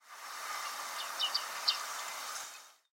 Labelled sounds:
Bearded Reedling (Panurus biarmicus)
- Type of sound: call
- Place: Wagbachniederung, Germany
- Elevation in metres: 100
- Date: 2023-12-03 10:14